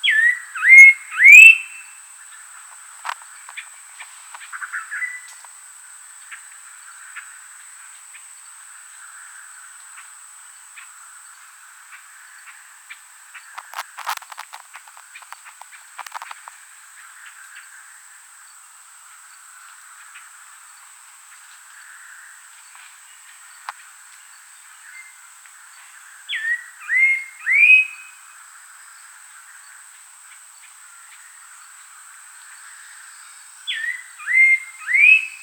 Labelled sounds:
Tanzanian Illadopsis (Illadopsis distans)